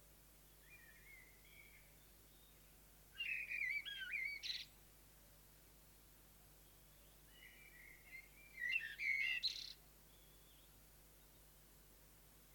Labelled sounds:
Common Blackbird (Turdus merula)
- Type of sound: dawn song